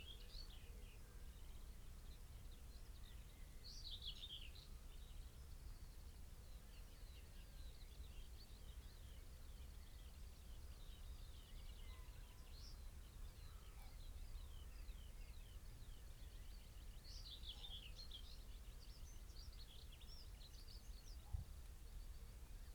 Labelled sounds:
Common Whitethroat (Curruca communis)
- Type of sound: song